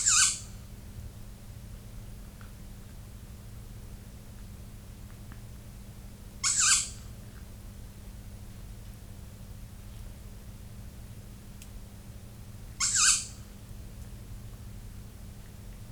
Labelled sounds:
Tawny Owl (Strix aluco)
- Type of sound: begging call
- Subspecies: sylvatica
- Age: juvenile
- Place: Helperthorpe, United Kingdom
- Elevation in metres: 80
- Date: 2012-07-19 23:35
- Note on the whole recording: Tawny owl soundscape ... two fledglings calling ... not filtered ... parabolic reflector